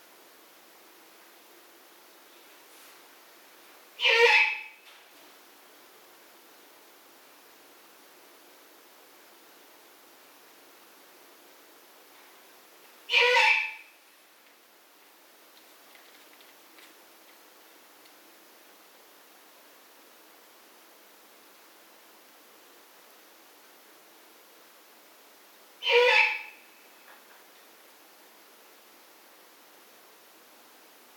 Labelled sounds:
Great Horned Owl (Bubo virginianus)
- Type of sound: begging call